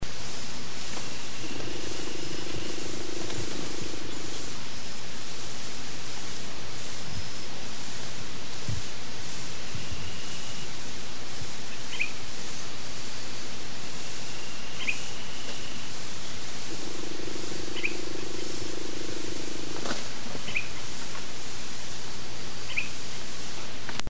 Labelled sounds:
Scarlet-banded Barbet (Capito wallacei)
- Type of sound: song
- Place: Cerro de Cinco Puntos, Loreto dept., Peru
- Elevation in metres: 1400
- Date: 1996-08-05 10:40
- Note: Natural song from a mixed-species flock in cloud forest. Not observed while singing